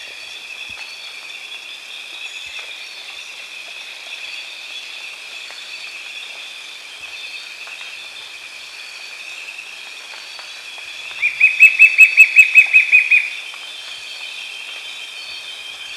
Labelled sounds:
East Amazonian Fire-eye (Pyriglena leuconota)